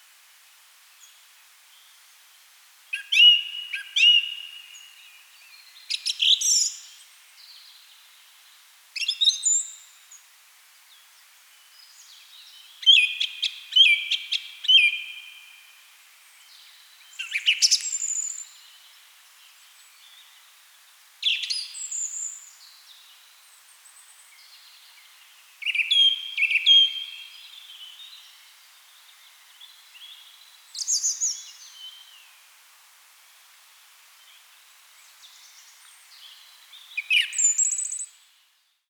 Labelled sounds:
Song Thrush (Turdus philomelos)
- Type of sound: song